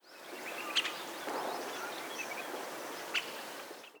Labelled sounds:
Sind Woodpecker (Dendrocopos assimilis)
- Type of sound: flight call
- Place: Minab, Hormozgan Province, Iran
- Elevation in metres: 30
- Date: 2019-12-03 12:30